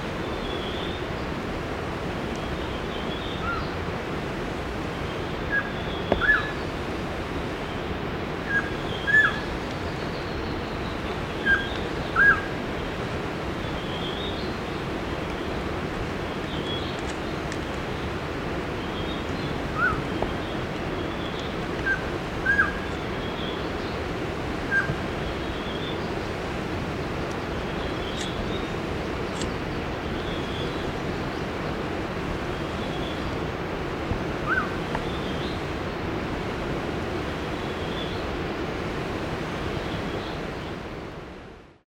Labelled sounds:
Crested Quetzal (Pharomachrus antisianus)